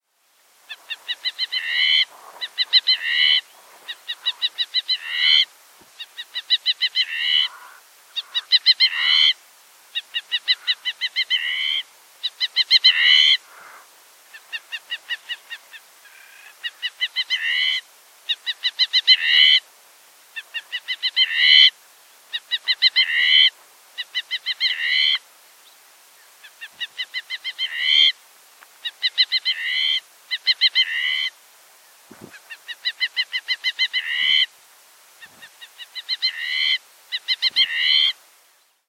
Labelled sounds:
Black-winged Lapwing (Vanellus melanopterus)
- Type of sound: call
- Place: Tharfield (near Port Alfred), Eastern Cape, South Africa
- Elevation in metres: 20
- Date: 2018-09-22 08:29
- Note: Calling from an open field. Wind noise filtered